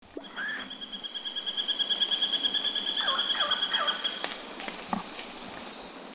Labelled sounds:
Red-stained Woodpecker (Veniliornis affinis)
- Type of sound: song
- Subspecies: affinis
- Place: Porto Seguro, Bahia, Brazil
- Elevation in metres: 110
- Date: 2012-05-17 07:30
- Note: FCF0969 - Fonoteca Casa da Floresta